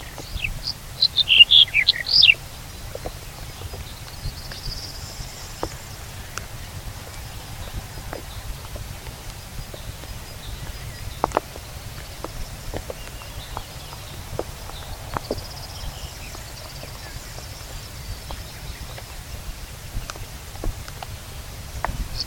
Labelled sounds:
Black-headed Bunting (Emberiza melanocephala)
- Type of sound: song